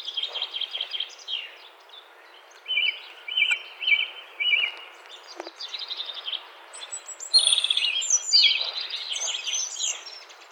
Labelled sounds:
Song Thrush (Turdus philomelos)
- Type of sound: song